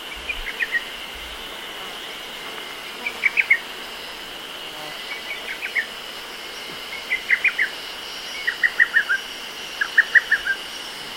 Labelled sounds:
Lesser Cuckoo (Cuculus poliocephalus)
- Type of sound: song
- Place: Foping Nature Reserve, Qinling Mountains, Shaanxi, China
- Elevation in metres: 1600
- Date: 2015-05-26 10:00